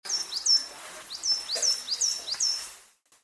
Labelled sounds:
Coal Tit (Periparus ater)
- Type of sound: song
- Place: Briteiros (Santo Estêvão), Guimarães, Braga, Portugal
- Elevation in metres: 130
- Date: 2021-12-25 14:08